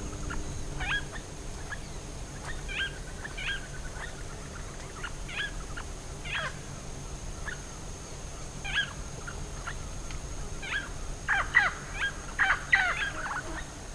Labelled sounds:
Southern Mealy Amazon (Amazona farinosa)